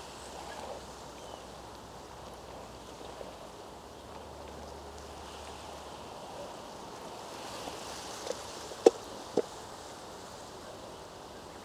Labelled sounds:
Eurasian Wigeon (Mareca penelope)
- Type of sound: call